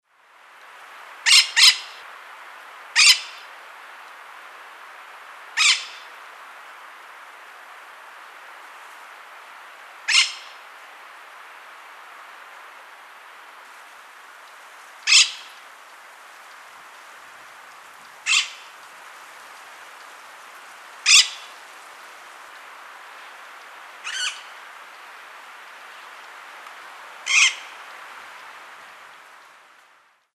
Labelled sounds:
Austral Parakeet (Enicognathus ferrugineus)
- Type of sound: song
- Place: Lago Grey, Magallanes, XII Region, Chile
- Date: 2004-02-04